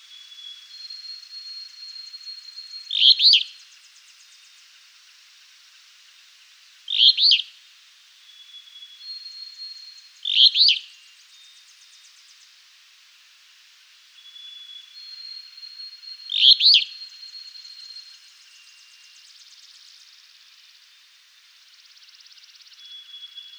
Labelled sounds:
Alder Flycatcher (Empidonax alnorum)
- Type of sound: song